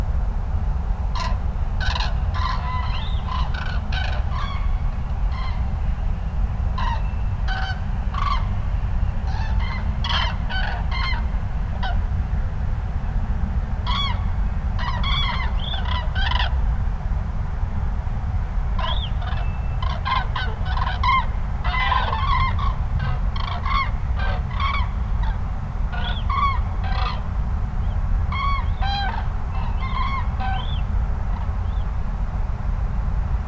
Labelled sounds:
Common Crane (Grus grus)
- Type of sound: nocturnal flight call
- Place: Châlons-en-Champagne, Marne, Grand Est, France
- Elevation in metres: 80
- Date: 2020-11-06 20:30